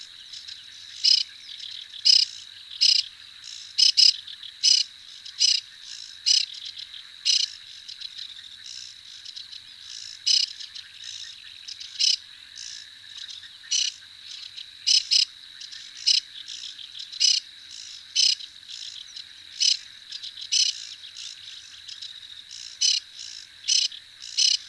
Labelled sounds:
Sedge Warbler (Acrocephalus schoenobaenus)
- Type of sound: song
- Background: Savi's Warbler (Locustella luscinioides)
- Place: Saint-Vigor-d'Ymonville, Seine-Maritime, Normandie, France
- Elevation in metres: 0
- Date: 2019-04-23 04:30
- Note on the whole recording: TascamDR05 and Wildtronics parabole. In background, Pelophylax ridibundus and Pelophylax kl. esculentus